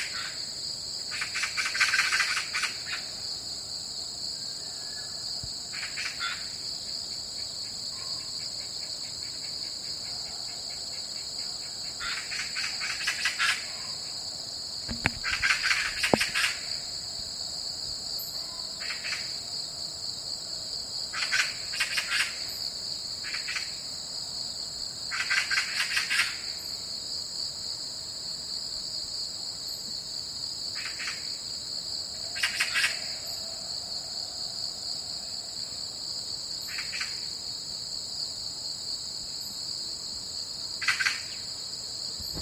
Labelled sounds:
Oriental Magpie (Pica serica)
- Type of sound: call